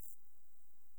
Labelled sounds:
Field Grasshopper (Chorthippus brunneus)
- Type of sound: calling song
- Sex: male
- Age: adult
- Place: Nijmegen, Toernooiveld, Natuurplazatuin, Netherlands
- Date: 2017-08-02 13:25